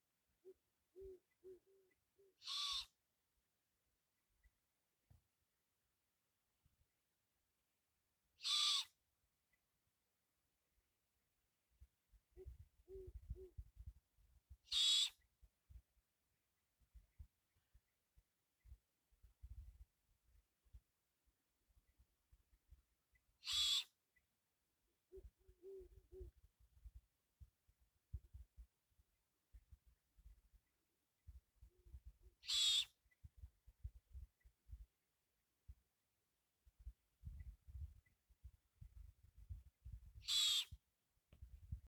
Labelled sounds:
Great Horned Owl (Bubo virginianus)
- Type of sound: call